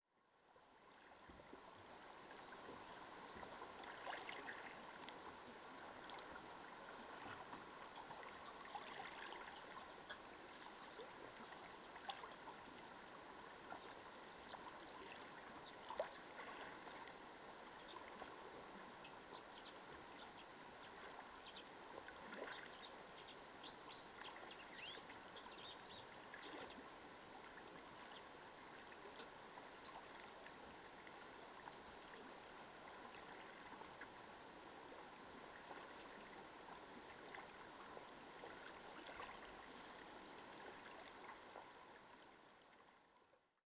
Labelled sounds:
Grey Wagtail (Motacilla cinerea)
- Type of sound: call, flight call
- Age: juvenile
- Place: Robertsfors Ö, Robertsfors Municipality, Västerbottens län, Sweden
- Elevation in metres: 0
- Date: 2022-10-01 06:30
- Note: Staging bird close to recorder